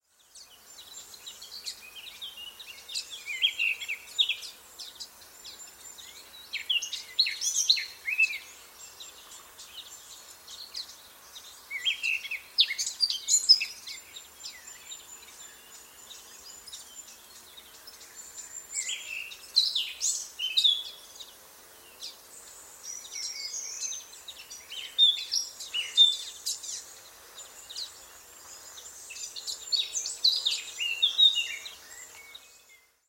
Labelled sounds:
Eurasian Blackcap (Sylvia atricapilla)
- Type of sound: song
- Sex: male
- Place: Caniçal de Lanhelas, Gondarém, Vila Nova de Cerveira, Viana do Castelo, Portugal
- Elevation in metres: 10
- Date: 2022-06-17 09:16